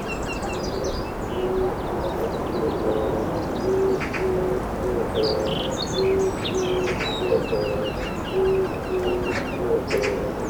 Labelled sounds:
Eurasian Wryneck (Jynx torquilla)
- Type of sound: song